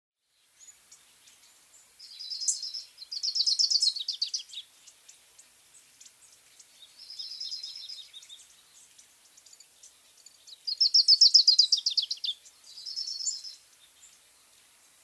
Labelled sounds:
Orange-crowned Warbler (Leiothlypis celata)
- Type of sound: call, flight call, song
- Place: Bird and Butterfly Garden, Tijuana River Valley Regional Park, San Diego Co, California, United States
- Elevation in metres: 10
- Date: 2021-09-05 08:03
- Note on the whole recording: a few vocalizing